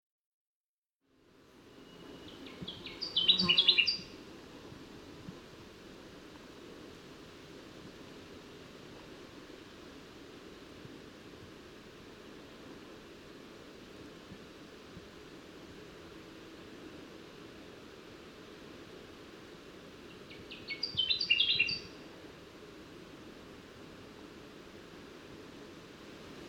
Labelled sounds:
Connecticut Warbler (Oporornis agilis)
- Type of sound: song
- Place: Brassey Road, British Columbia, Canada
- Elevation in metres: 850
- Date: 2018-06-17 10:00
- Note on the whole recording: Bird calling from up a slope of mature aspens. The wind had just started to pick-up - the noise heard is the wind in the leaves